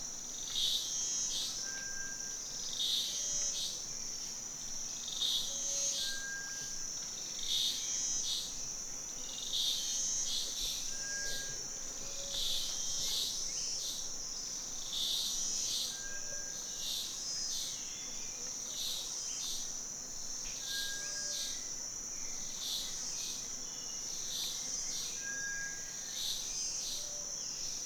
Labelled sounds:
Cinereous Tinamou (Crypturellus cinereus)
- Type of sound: song